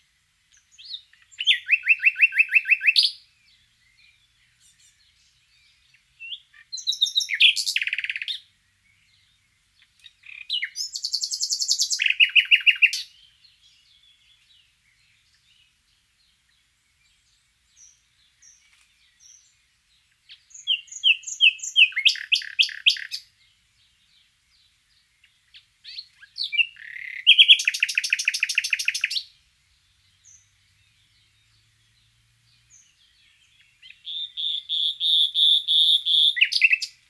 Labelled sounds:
Common Nightingale (Luscinia megarhynchos)
- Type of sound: song